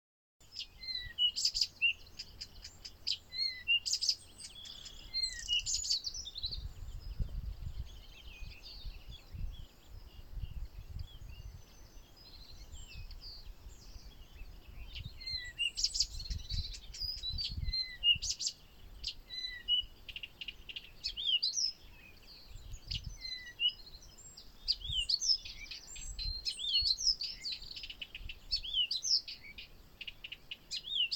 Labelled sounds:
Blyth's Reed Warbler (Acrocephalus dumetorum)
- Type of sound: mimicry/imitation, song
- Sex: male
- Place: Walsey Hills NOA reserve, Cley, Norfolk, Great Britain, United Kingdom
- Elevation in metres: 10
- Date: 2020-05-27 09:00
- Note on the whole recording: The bird sang constantly but was almost always out of view in dense cover (hawthorn, privet primarily), only seen very occasionally. The recording is directly taken from my phone, converted to mp3